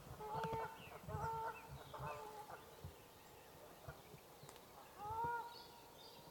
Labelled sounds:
Canada Goose (Branta canadensis)
- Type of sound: call, flight call
- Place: Saint-Brice, Mayenne, Pays de la Loire, France
- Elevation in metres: 70
- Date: 2021-03-28 09:00